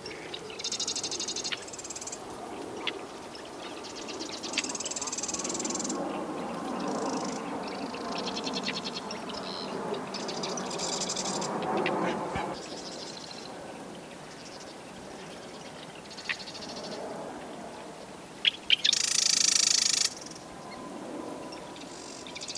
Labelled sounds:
Marsh Wren (Cistothorus palustris)
- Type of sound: song